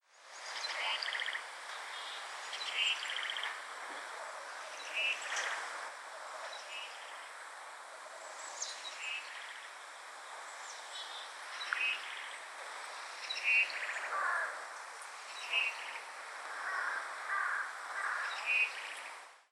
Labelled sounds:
Willow Tit (Poecile montanus)
- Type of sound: call, song
- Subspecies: montanus
- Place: Obersaxen, Bezirk Surselva, Graubünden, Switzerland
- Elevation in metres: 1593
- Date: 2015-03-15 16:24